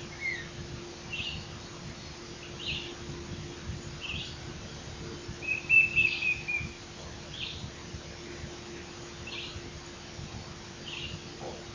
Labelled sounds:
Fringe-backed Fire-eye (Pyriglena atra)
- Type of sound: dawn song